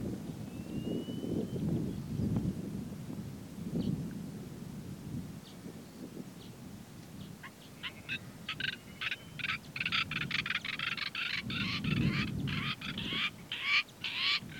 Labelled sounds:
Northern Black Korhaan (Afrotis afraoides)
- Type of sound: call